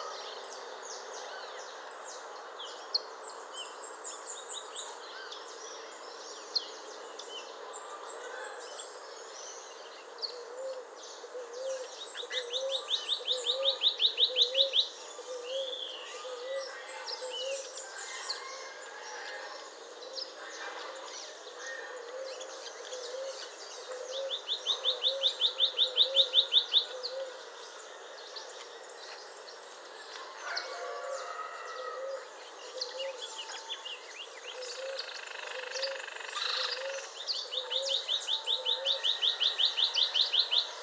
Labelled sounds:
Scrub Greenlet (Hylophilus flavipes)
- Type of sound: song